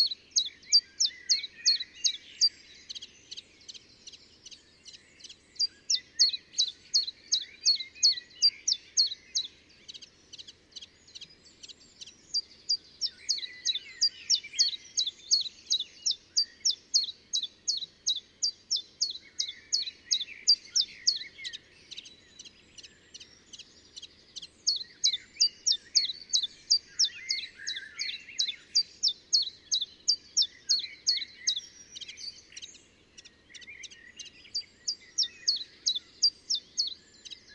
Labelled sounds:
Common Chiffchaff (Phylloscopus collybita)
- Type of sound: song